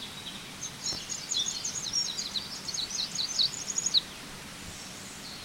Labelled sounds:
Greenish Warbler (Phylloscopus trochiloides)
- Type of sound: song
- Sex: male
- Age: adult
- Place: Nerwik, Gmina Purda, olsztyński, Warmińsko-Mazurskie, Poland
- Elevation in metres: 170
- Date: 0202-06-11 08:00